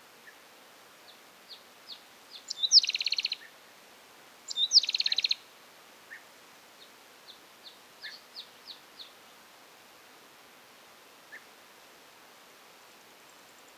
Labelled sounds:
Dusky Sunbird (Cinnyris fuscus)